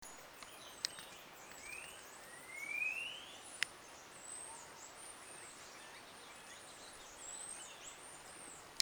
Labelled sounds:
Highland Guan (Penelopina nigra)
- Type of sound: song
- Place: Chelemha Private Reserve, Alta Verapaz, Guatemala
- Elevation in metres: 2100
- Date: 2015-03-18 06:15
- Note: Dawn chorus